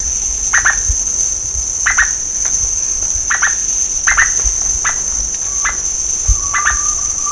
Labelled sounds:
Plumbeous Antbird (Myrmelastes hyperythrus)
- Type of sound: call
- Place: Cocha Cashu Biological Station, Manu National Park, Peru
- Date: 2001-09-07